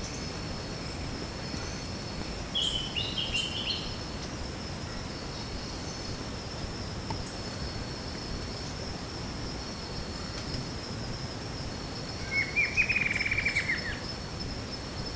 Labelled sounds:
Rufous-margined Antwren (Herpsilochmus rufimarginatus)
- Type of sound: song